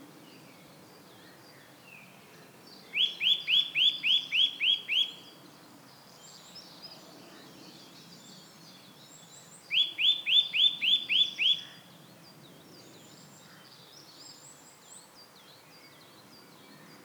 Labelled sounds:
Eurasian Nuthatch (Sitta europaea)
- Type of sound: song